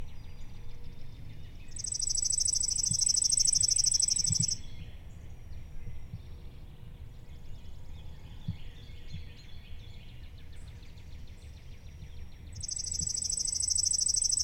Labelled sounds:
Chipping Sparrow (Spizella passerina)
- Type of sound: song
- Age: adult
- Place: Miami (near North Bend), Hamilton County, Ohio, United States
- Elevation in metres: 160
- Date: 2020-04-05 09:00